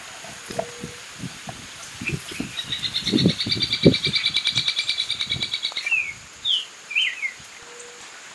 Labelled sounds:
Little Woodpecker (Veniliornis passerinus)
- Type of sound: song
- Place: Santa Rita do Novo Destino, Goiás, Chácara Jayrson, Brazil
- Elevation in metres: 500
- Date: 2020-06-20 10:15